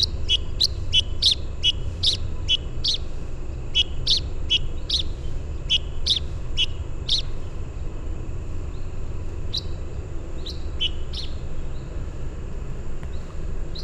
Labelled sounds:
Black Bulbul (Hypsipetes leucocephalus)